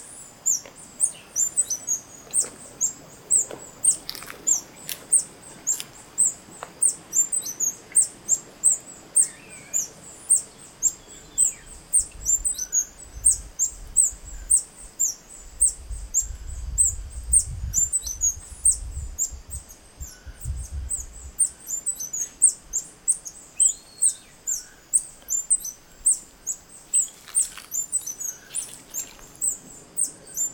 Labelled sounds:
Stripe-throated Hermit (Phaethornis striigularis)
- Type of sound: song
- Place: Wilson Botanical Garden, Las Cruces, Puntaneras, Costa Rica
- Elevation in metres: 1000
- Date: 2019-03-04 15:00
- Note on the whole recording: Courtship display-lek song